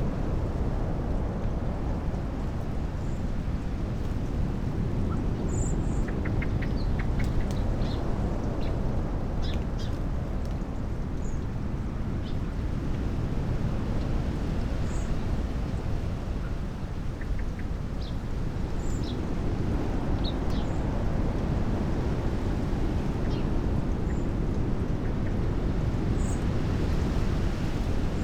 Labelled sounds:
Eurasian Tree Sparrow (Passer montanus)